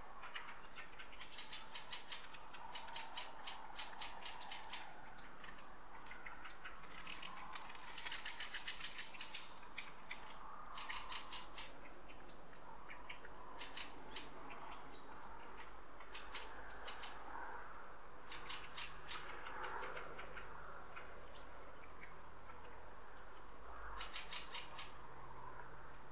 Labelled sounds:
Fieldfare (Turdus pilaris)
- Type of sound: call